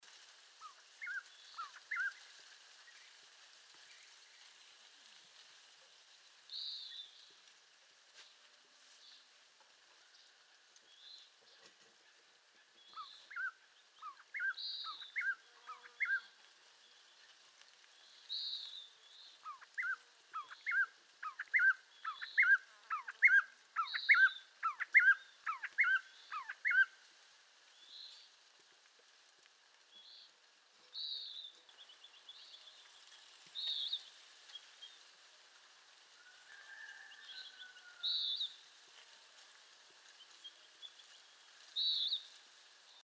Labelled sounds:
Spotted Wren (Campylorhynchus gularis)
- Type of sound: song
- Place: Rancho Santa Barbara, Sonora, Mexico
- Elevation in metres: 1200
- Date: 2018-05-12 15:31
- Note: two birds foraging along oak limibs 5-8m up; the volume increase during the last song by the bird, not involving my actions